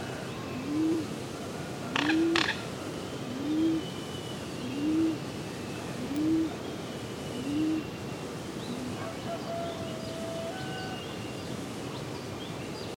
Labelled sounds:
Plate-billed Mountain Toucan (Andigena laminirostris)
- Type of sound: call